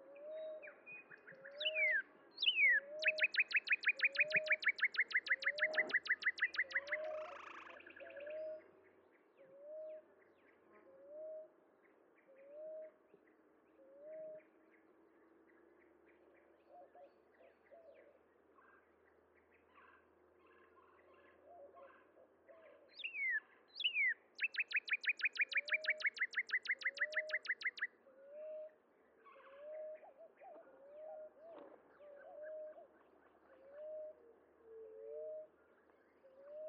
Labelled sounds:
Common Ground Dove (Columbina passerina)
- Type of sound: song